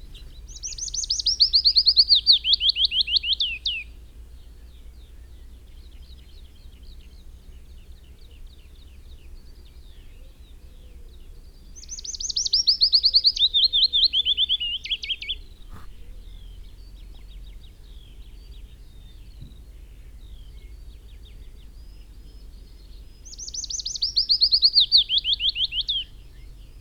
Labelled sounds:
Willow Warbler (Phylloscopus trochilus)
- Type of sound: song